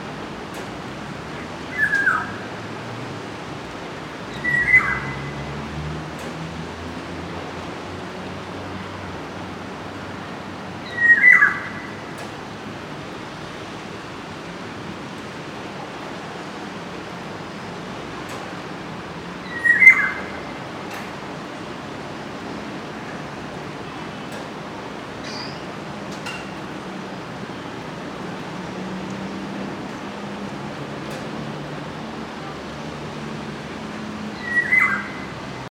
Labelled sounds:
Black-Naped Oriole (Oriolus chinensis)
- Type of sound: song